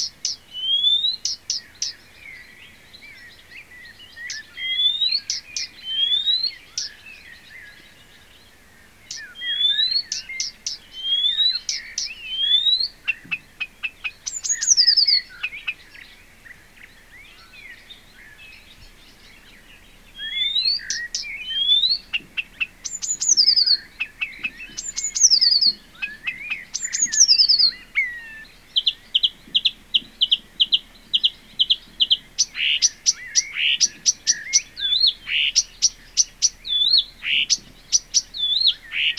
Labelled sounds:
Blyth's Reed Warbler (Acrocephalus dumetorum)
- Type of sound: song